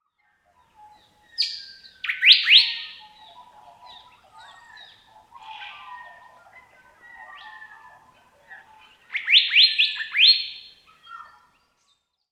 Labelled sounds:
White-plumed Honeyeater (Ptilotula penicillata)
- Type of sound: call, song
- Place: Capertee National Park, NSW, Australia
- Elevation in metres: 440
- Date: 2015-08-21 08:30
- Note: Call and typical short song phrase